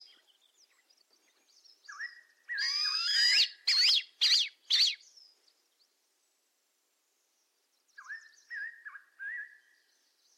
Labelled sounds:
Blood Pheasant (Ithaginis cruentus)
- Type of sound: song
- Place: Qinghai; Nanqian Forest, China
- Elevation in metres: 3900
- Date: 2005-06-14
- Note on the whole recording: Previously published on AVoCet as AV4225. Certainty: seen. ID determined by: 100%. GPS: Threatened Birds of Asia. Habitat: calling from the top of a very small stump in a clearing in spruce forest, very steep slope. slight noise reduction